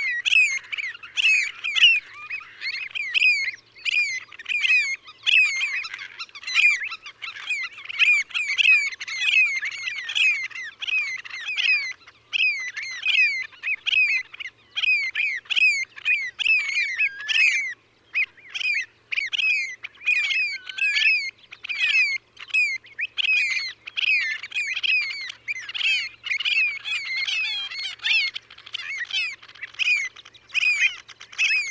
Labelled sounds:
Pied Avocet (Recurvirostra avosetta)
- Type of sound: call